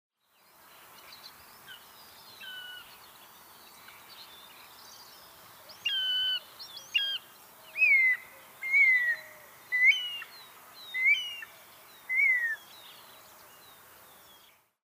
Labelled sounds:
Grey Hawk (Buteo plagiatus)
- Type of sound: call
- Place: Florida Canyon, Pima, Arizona, United States
- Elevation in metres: 1400
- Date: 2015-05-04 08:41
- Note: hidden in dense trees, I saw it fly in several minutes earlier